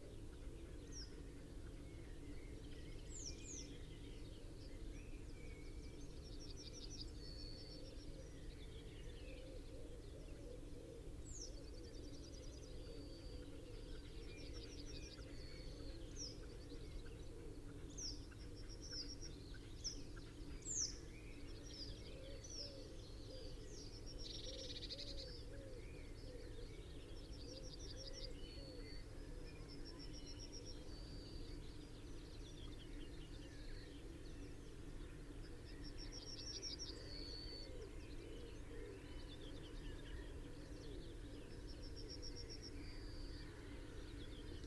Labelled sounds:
Western Yellow Wagtail (Motacilla flava)